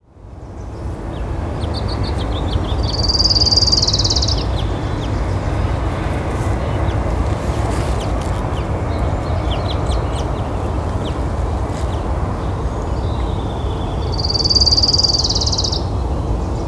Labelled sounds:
Orange-crowned Warbler (Leiothlypis celata)
- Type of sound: song
- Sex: male
- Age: adult
- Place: Westcrest Park (near Seattle), King County, Washington, United States
- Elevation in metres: 140
- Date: 2023-05-14 06:51